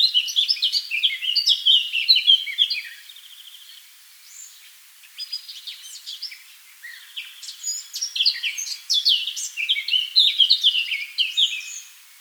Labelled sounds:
Eurasian Blackcap (Sylvia atricapilla)
- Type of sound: song